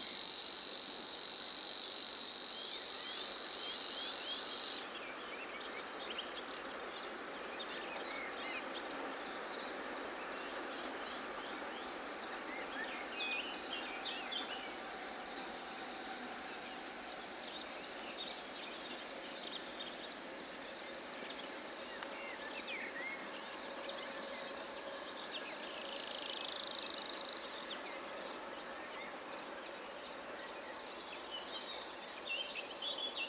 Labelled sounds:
Savi's Warbler (Locustella luscinioides)